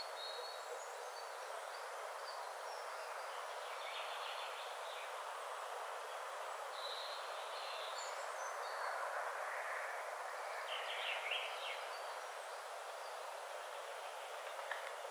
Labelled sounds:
Common Chaffinch (Fringilla coelebs)